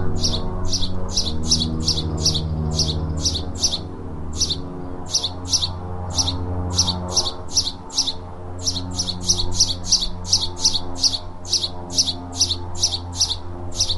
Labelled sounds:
House Sparrow (Passer domesticus)
- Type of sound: song?